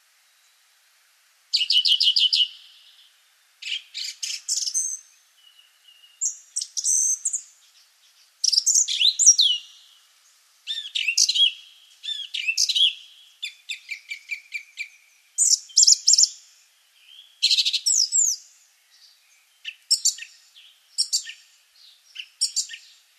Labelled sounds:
Song Thrush (Turdus philomelos)
- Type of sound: song